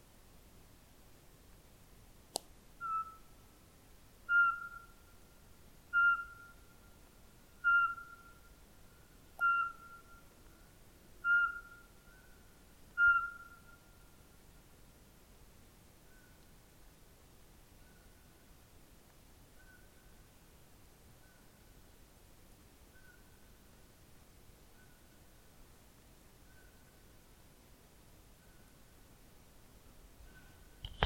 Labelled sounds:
Eurasian Pygmy Owl (Glaucidium passerinum)
- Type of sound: song